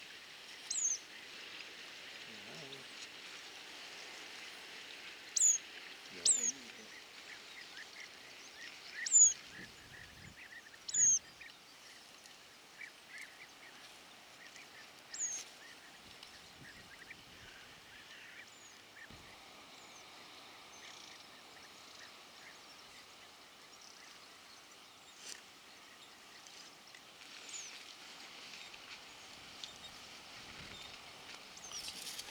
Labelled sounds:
Red-throated Pipit (Anthus cervinus)
- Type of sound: flight call
- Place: Arrondissement de Bastia (near Rogliano), Haute-Corse, Corsica, France
- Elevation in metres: 10
- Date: 2023-04-29 09:00